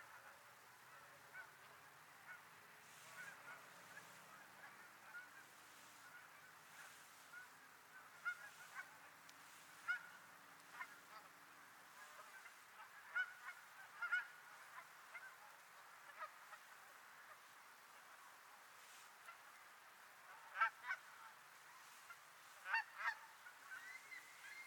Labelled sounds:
Cackling Goose (Branta hutchinsii)